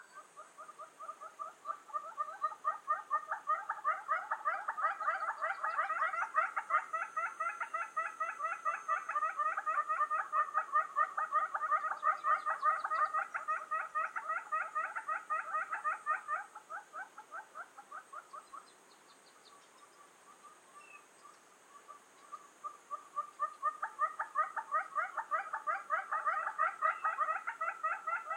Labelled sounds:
Western Red-billed Hornbill (Tockus kempi)
- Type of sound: song
- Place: Langue de Barbarie NP, Saint-Louis, Senegal
- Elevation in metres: 0
- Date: 2016-09-11 15:30